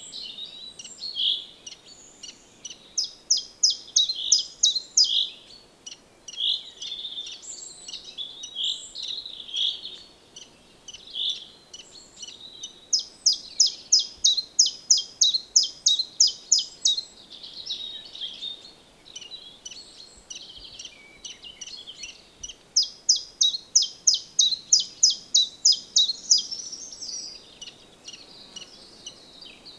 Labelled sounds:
Common Chiffchaff (Phylloscopus collybita)
- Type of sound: song